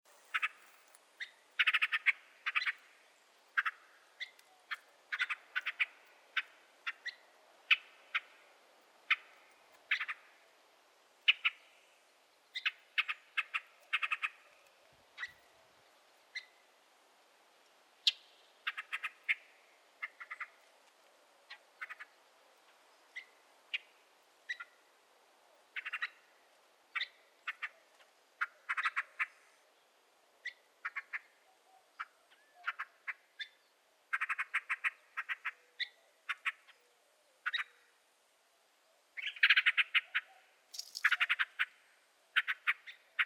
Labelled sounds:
Curve-billed Thrasher (Toxostoma curvirostre)
- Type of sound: alarm call, call
- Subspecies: celsum
- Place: Portal, Arizona, United States
- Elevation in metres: 1400
- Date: 2012-06-17 18:13
- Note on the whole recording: 2nd recording of fuss at Western Diamondback Rattlesnake